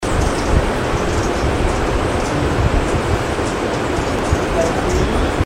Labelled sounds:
Rufous-tailed Hummingbird (Amazilia tzacatl)
- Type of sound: call
- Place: Jardin Encantado (San Francisco, Cundinamarca), Colombia
- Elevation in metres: 1500
- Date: 2011-12-31 14:00